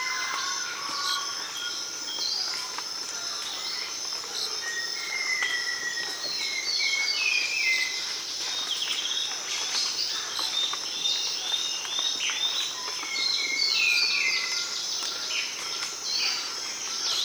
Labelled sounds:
Red-crowned Ant Tanager (Habia rubica)
- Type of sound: song